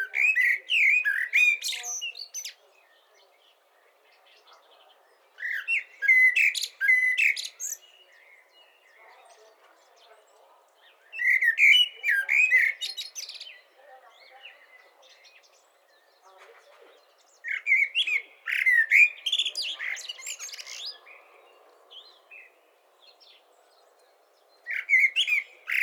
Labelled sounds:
Common Blackbird (Turdus merula)
- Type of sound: song